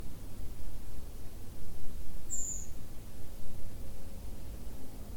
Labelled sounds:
Redwing (Turdus iliacus)
- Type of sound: call, flight call, nocturnal flight call
- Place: Flamborough, East Riding of Yorkshire, England, United Kingdom
- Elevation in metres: 50
- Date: 2023-04-15 23:39